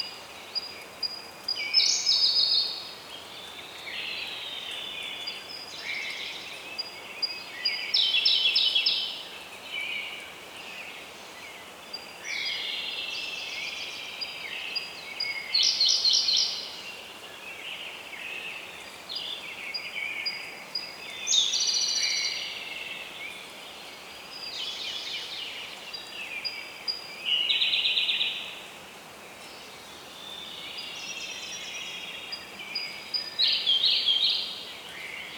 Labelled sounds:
Siberian Blue Robin (Larvivora cyane)